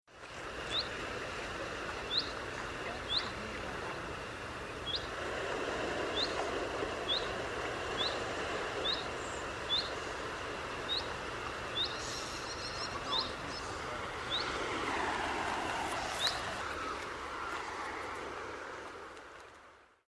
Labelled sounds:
Common Chiffchaff (Phylloscopus collybita)
- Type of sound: alarm call, flight call
- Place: Praia Dona Ana (near Lagos), Faro, Portugal
- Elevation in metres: 0
- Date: 2019-08-27 06:34